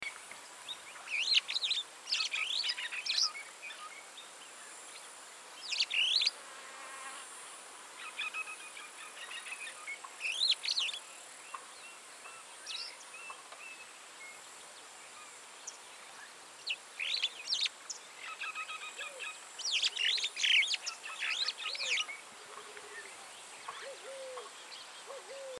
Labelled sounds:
Superb Starling (Lamprotornis superbus)
- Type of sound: song
- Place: Tarangire National Park, Tanzania
- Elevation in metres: 1200
- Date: 2017-10-29 09:51